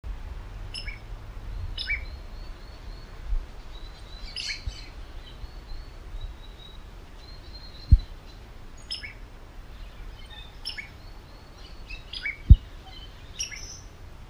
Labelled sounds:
Groove-billed Ani (Crotophaga sulcirostris)
- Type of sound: call
- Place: University of Georgia, Costa Rica
- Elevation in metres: 1100
- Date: 2017-09-07 10:30